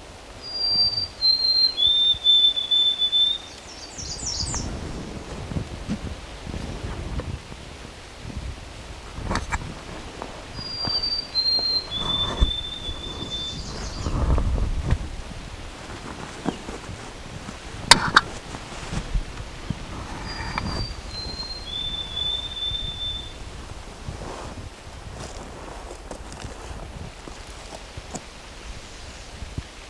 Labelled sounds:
White-throated Sparrow (Zonotrichia albicollis)
- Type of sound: song